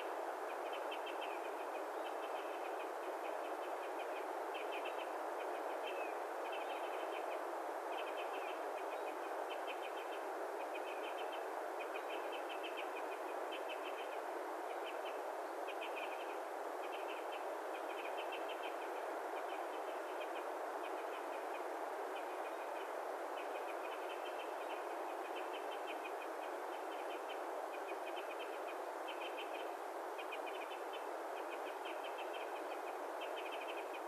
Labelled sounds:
Red Crossbill (Loxia curvirostra)
- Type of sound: call